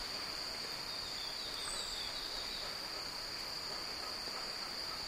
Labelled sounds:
Morotai White-eye (Zosterops dehaani)
- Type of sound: song
- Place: Primary hill forest, East Morotai, Morotai Island, North Maluku, Indonesia
- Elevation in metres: 540
- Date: 2014-07-08 11:03